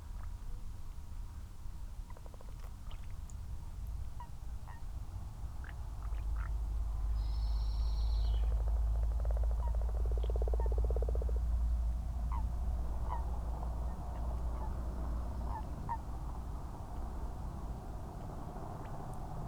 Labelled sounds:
Common Frog (Rana temporaria)
- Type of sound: advertisement call